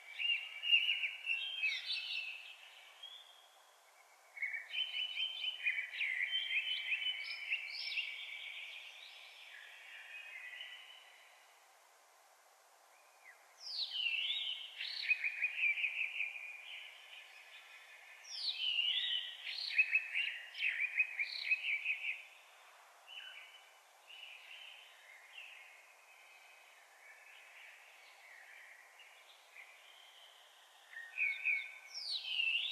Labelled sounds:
Chinese Blackbird (Turdus mandarinus)